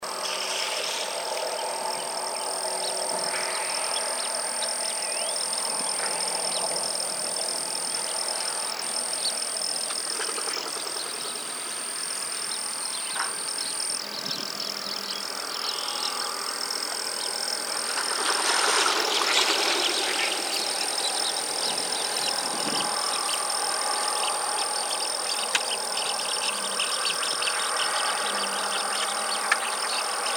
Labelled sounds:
Blue-winged Teal (Spatula discors)
- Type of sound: call
- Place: Ebeneezer, Vermilion Par, LA, United States
- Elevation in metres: 10
- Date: 2012-03-18 09:35
- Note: Peeping alarm calls (from males) and a few quacks (females) from a group of 20 birds with A. clypeata on flooded rice field, then flying off